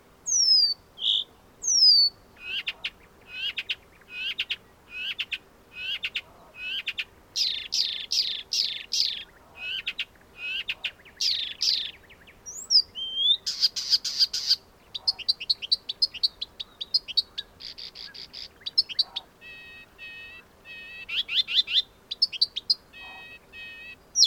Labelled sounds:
Blyth's Reed Warbler (Acrocephalus dumetorum)
- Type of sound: song